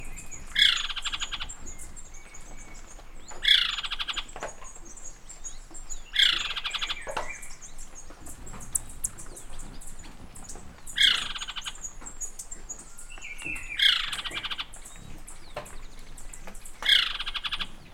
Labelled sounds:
Masked Trogon (Trogon personatus)
- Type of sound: call
- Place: Cabañas San Isidro, Cosanga, Quijos, Napo, Ecuador
- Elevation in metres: 2100
- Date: 2022-07-16 07:00